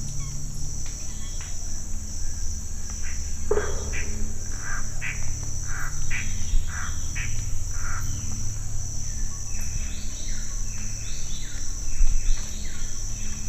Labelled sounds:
Grey Antbird (Cercomacra cinerascens)
- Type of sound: song